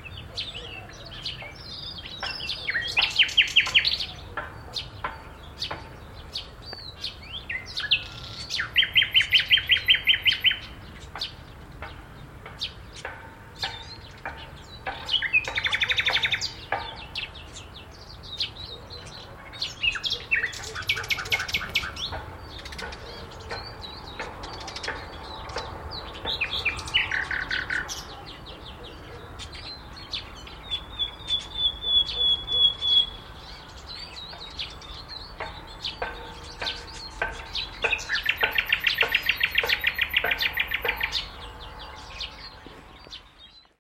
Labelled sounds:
Common Nightingale (Luscinia megarhynchos)
- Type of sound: song